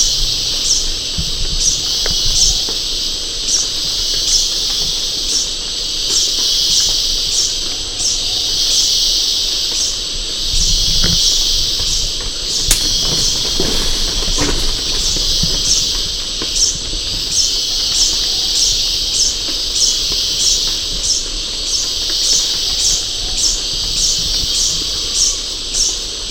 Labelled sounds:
Long-billed Hermit (Phaethornis longirostris)
- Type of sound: song